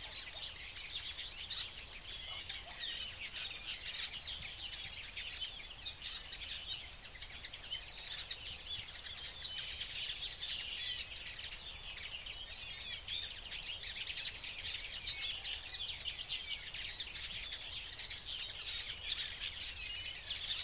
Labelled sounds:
Common Linnet (Linaria cannabina)